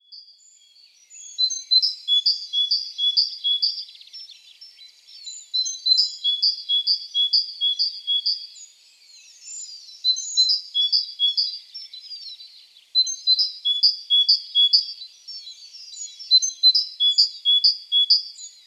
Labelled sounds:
Great Tit (Parus major)
- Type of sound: song
- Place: Myllypuro, Helsinki, Uusimaa, Finland
- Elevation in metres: 20
- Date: 2020-05-08 04:30